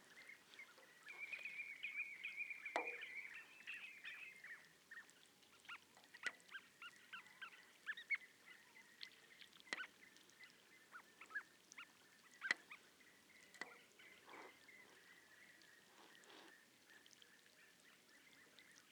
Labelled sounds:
Common Ringed Plover (Charadrius hiaticula)